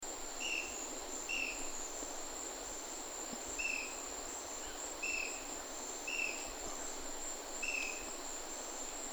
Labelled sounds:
Eared Pygmy Tyrant (Myiornis auricularis)
- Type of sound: song
- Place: Belmonte, Bahia, Brazil
- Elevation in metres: 20
- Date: 2012-08-30 07:00